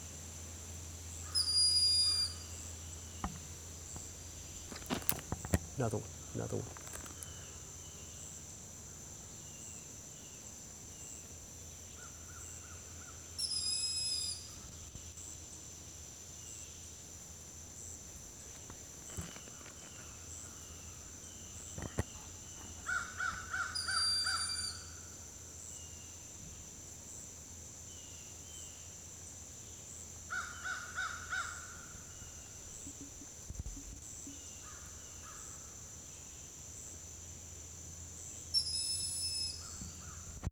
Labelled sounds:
Broad-winged Hawk (Buteo platypterus)
- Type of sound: call
- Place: 7 (near Goldonna), Natchitoches Parish, Louisiana, United States
- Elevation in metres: 40
- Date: 2014-07-07 09:00
- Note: Breeding. Natural calls. No p-b. Two birds counter'. Distant bird calls after 1st and last call of closest indiv. With Larry Raymond